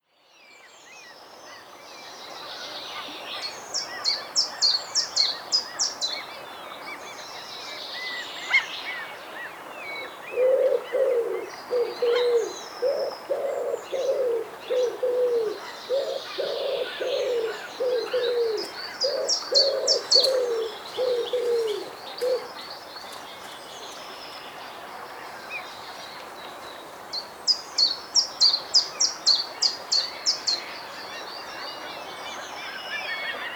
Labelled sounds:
Common Chiffchaff (Phylloscopus collybita)
- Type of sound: aberrant, song, aberrant song
- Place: Kallvik, Helsinki, Uusimaa, Finland
- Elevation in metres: 0
- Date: 2020-04-28 07:00